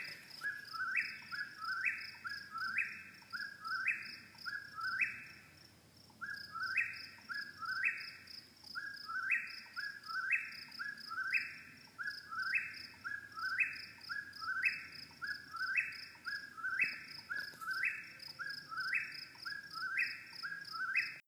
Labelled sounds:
Eastern Whip-poor-will (Antrostomus vociferus)
- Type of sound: song
- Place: Sand Ridge State Forest, Mason County, Illinois, United States
- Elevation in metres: 150
- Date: 2015-06-13 20:30